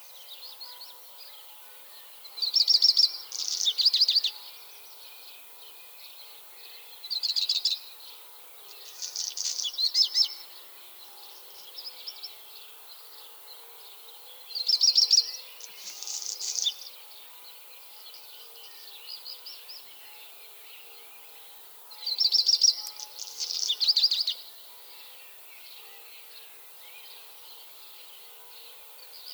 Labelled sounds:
Black Redstart (Phoenicurus ochruros)
- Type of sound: song